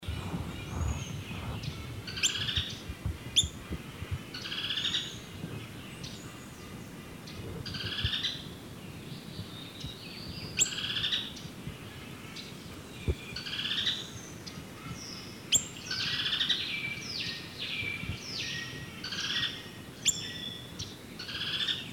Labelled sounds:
Yellow-olive Flatbill (Tolmomyias sulphurescens)
- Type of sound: call
- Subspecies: aequatorialis
- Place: Loja: Tambo Negro 10 km E Macará, Ecuador
- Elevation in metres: 650
- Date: 1991-02-04 09:40